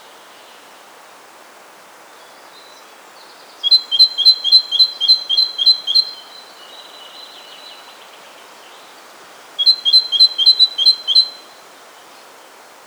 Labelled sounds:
Great Tit (Parus major)
- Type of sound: song